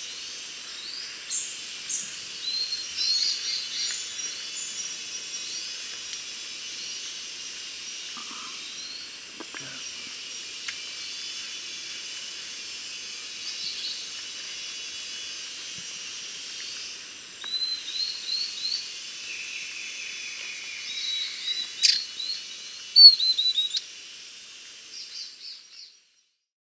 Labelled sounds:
Brown-capped Tyrannulet (Ornithion brunneicapillus)
- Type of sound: song